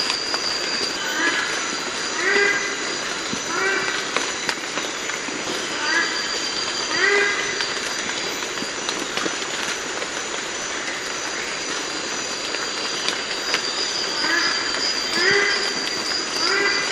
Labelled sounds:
Collared Brushturkey (Talegalla jobiensis)
- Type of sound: call